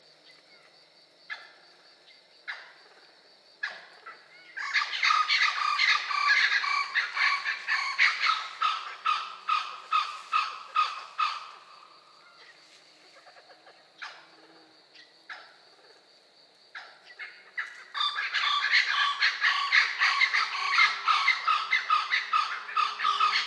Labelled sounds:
Blue-winged Kookaburra (Dacelo leachii)
- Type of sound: song
- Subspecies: leachii
- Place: Kakadu National Park (near Kakadu), Northern Territory, Australia
- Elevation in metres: 80
- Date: 2012-09-19 17:30